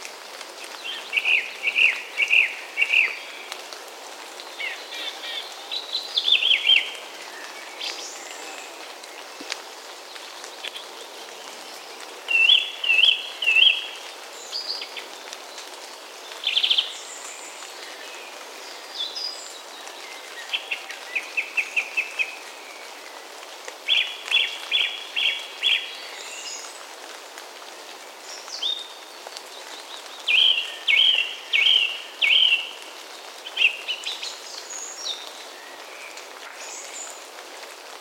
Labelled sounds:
Song Thrush (Turdus philomelos)
- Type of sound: song